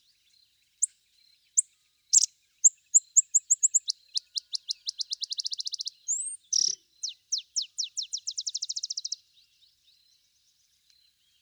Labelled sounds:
Botteri's Sparrow (Peucaea botterii)
- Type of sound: song
- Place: San Pablo Etla, San Pablo Etla, Oaxaca, Mexico
- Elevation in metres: 1700
- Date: 2021-07-11 07:30